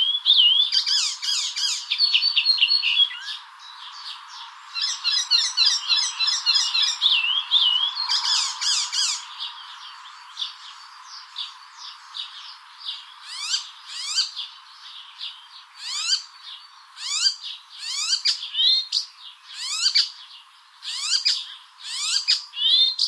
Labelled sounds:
Icterine Warbler (Hippolais icterina)
- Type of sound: song